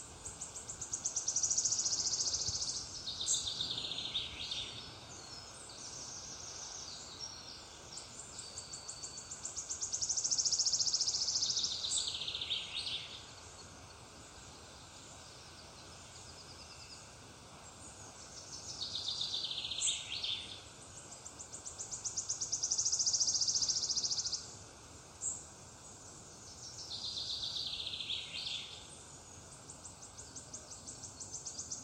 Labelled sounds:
Wood Warbler (Phylloscopus sibilatrix)
- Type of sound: song